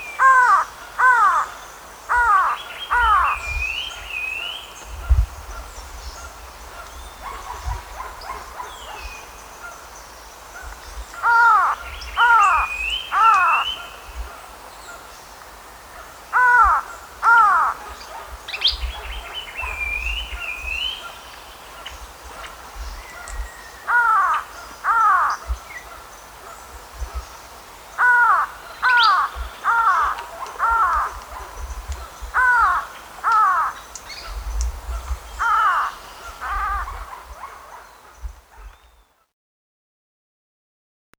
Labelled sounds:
Collared Antshrike (Thamnophilus bernardi)
- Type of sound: song